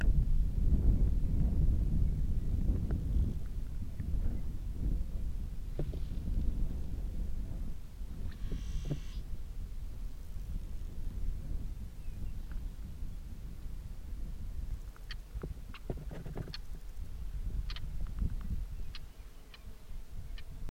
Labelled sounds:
Brewer's Blackbird (Euphagus cyanocephalus)
- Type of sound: call, song
- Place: Fort Belknap Res, Blaine County, Montana, United States
- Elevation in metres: 800
- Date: 2016-05-05 13:46